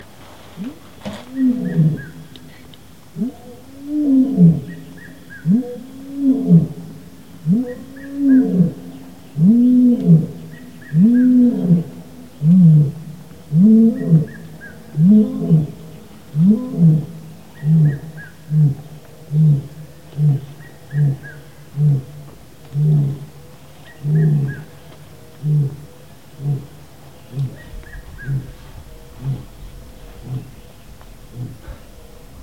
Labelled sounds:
Red-chested Cuckoo (Cuculus solitarius)
- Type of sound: song
- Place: Tarangire National Park, Tanzania
- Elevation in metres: 1400
- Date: 2011-11-28 05:00
- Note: Lion roaring in background